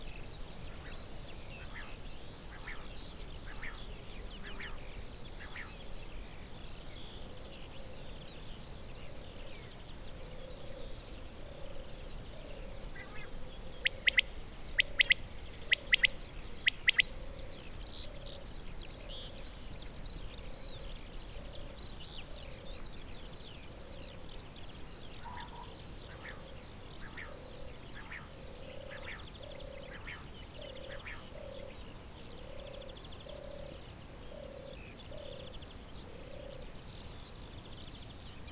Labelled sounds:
Common Quail (Coturnix coturnix)
- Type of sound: song
- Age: adult
- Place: Kosd, Vác District, Pest County, Hungary
- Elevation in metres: 160
- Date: 2014-06-23 05:20
- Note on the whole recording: Not modified. After dawn, shrubby pasture